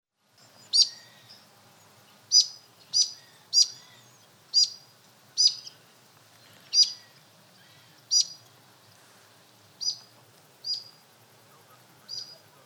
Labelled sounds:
Collared Flycatcher (Ficedula albicollis)
- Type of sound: call
- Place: Burgsvik, Gotland, Sweden
- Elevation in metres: 0
- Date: 2011-08-23 09:00
- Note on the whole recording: Same bird on XC87101 - XC87103